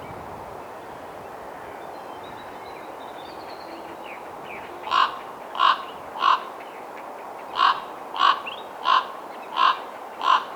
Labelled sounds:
Northern Raven (Corvus corax)
- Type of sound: call